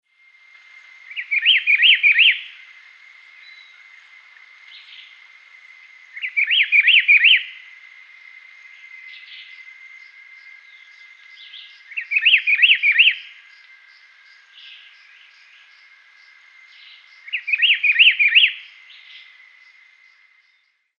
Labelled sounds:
Rufous-browed Peppershrike (Cyclarhis gujanensis)
- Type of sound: song
- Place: PP Mocona, Misiones, Argentina